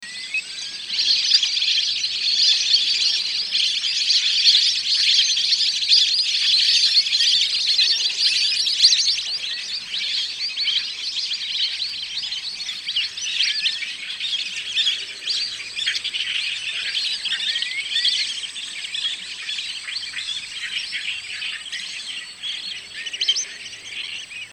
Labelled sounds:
Lesser Whistling Duck (Dendrocygna javanica)
- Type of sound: call
- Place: Bundala National Park, Sri Lanka
- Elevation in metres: 10
- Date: 2014-04-03 15:50
- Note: natural vocalization; calls from a flock of around a hundred birds taking off from a large flooded area of open savanna